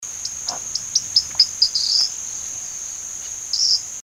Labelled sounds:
Spotted Bush Warbler (Locustella thoracica)
- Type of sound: song
- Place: Kaziranga National Park (watch tower), Golaghat, Assam, India
- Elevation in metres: 70
- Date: 2012-11-23 16:00
- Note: From the tall grass next to the watch tower